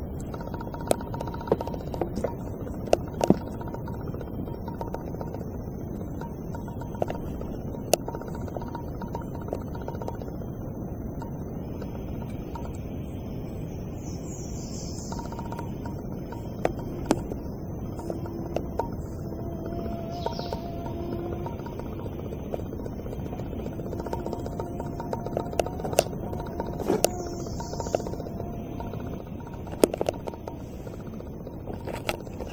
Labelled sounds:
Slate-throated Whitestart (Myioborus miniatus)
- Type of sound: song